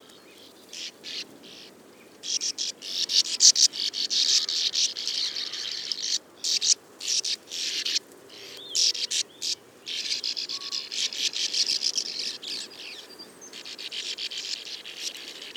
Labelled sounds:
Sand Martin (Riparia riparia)
- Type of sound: call
- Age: adult
- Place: Low Hauxley, Northumberland, England, United Kingdom
- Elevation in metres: 0
- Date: 2005-05-07 08:00
- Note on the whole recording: colony prospecting nest sites in sand dunes; unmodified recording